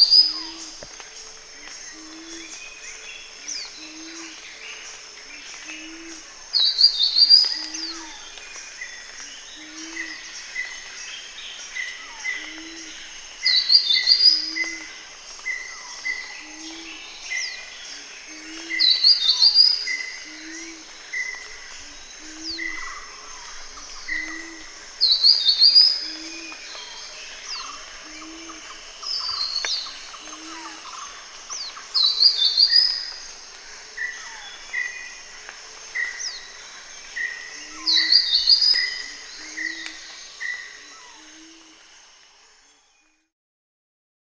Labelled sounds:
Grey-headed Canary-flycatcher (Culicicapa ceylonensis)
- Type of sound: song